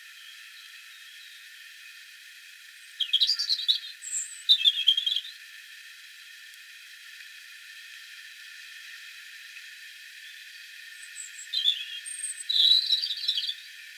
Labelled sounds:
European Robin (Erithacus rubecula)
- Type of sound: song